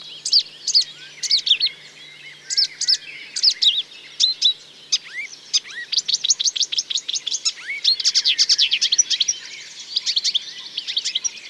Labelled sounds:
Marsh Warbler (Acrocephalus palustris)
- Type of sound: song